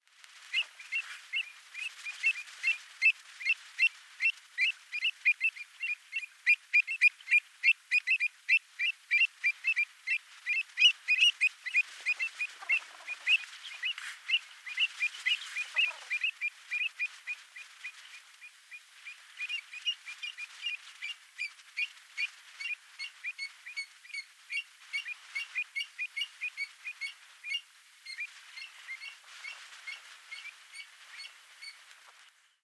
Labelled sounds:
Pied Avocet (Recurvirostra avosetta)
- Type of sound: alarm call
- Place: Tangshan, Hebei, China
- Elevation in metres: 0
- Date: 2013-05-31 18:30
- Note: agitated calls of birds flying close to nest